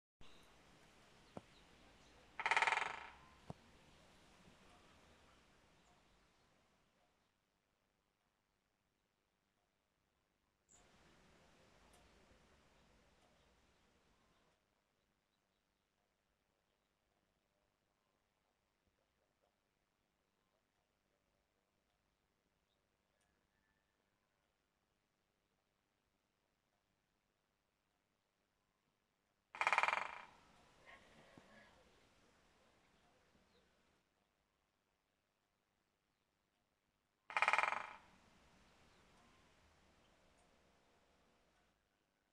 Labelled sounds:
Great Spotted Woodpecker (Dendrocopos major)
- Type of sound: drumming
- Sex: male
- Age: adult
- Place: Albeștii Pământeni, Comuna Albeștii de Argeș, Județul Argeș, Romania
- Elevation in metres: 492
- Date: 2021-02-01 15:30